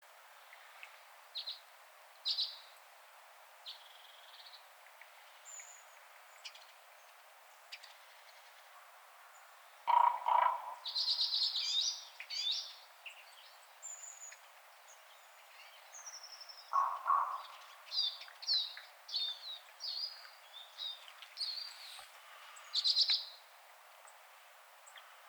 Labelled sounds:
Common Redpoll (Acanthis flammea)
- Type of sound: call
- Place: Gmina Iłowo-Osada (near Narzym), Działdowo County, Warmian-Masurian Voivodeship, Poland
- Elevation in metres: 150
- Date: 2013-11-11 11:00